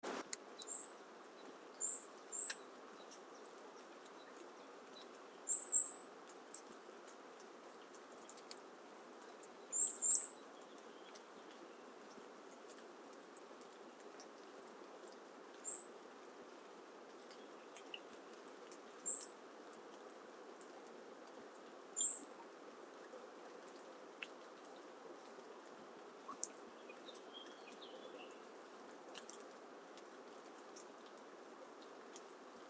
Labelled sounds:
Goldcrest (Regulus regulus)
- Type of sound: call
- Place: Augsburg, Siebentischwald, east of past Behringer Hof, Germany
- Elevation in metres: 500
- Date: 2017-07-23 05:00